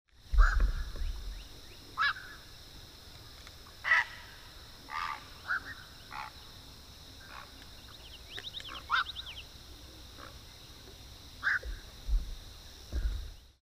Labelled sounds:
Black-crowned Night Heron (Nycticorax nycticorax)
- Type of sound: call
- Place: Ochopee, Collier County, Florida, United States
- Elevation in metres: 0
- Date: 2022-02-25 06:23